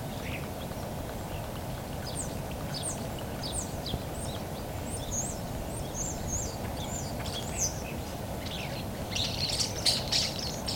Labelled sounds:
Common Starling (Sturnus vulgaris)
- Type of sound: song